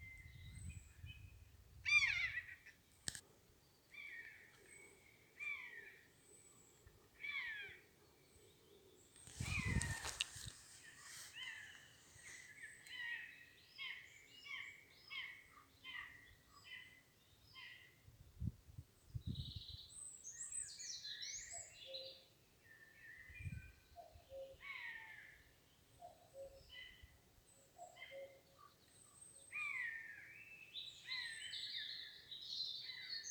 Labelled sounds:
Common Buzzard (Buteo buteo)
- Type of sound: alarm call